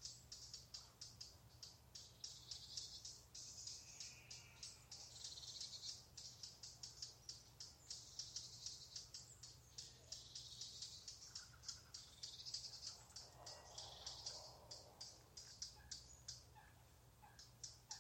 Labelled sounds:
Eurasian Blackcap (Sylvia atricapilla)
- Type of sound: alarm call